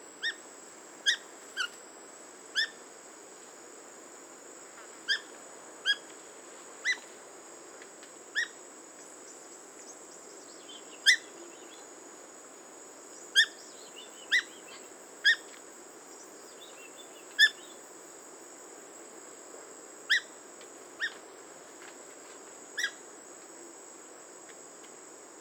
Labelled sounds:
White-streaked Friarbird (Melitograis gilolensis)
- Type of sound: alarm call